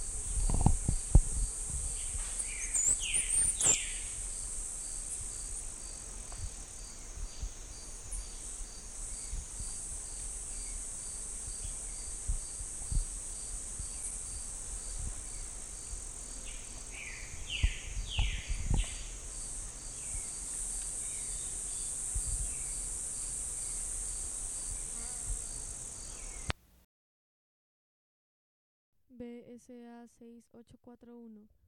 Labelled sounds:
Black-headed Brushfinch (Arremon atricapillus)